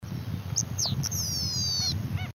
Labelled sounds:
Yellowish Pipit (Anthus lutescens)
- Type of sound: song
- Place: Tanquã, Rio Piracicaba, Piracicaba, São Paulo, Brazil
- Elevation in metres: 460
- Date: 2013-09-07 09:30